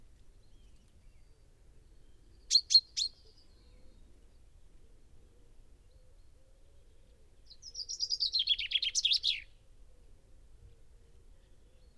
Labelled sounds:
Common Chaffinch (Fringilla coelebs)
- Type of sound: call, song
- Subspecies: coelebs
- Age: adult
- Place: Ryedale District (near Helperthorpe), North Yorkshire, England, United Kingdom
- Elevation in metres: 80
- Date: 2023-02-12 07:54
- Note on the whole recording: Chaffinch call ... song ... not edited ... background noise